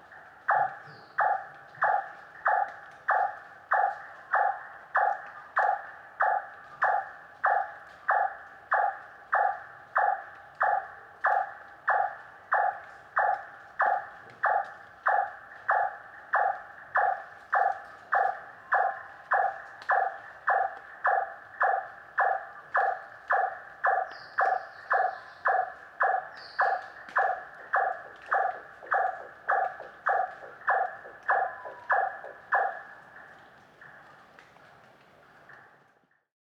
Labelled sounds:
Large-tailed Nightjar (Caprimulgus macrurus)
- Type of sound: song